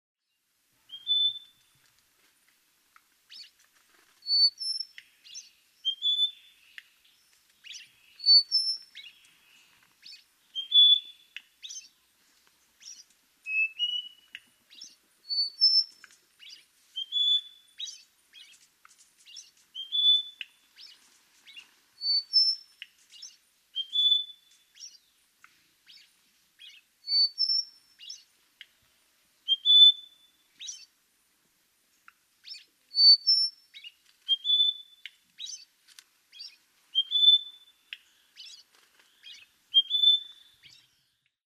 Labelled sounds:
Slaty-backed Nightingale-Thrush (Catharus fuscater)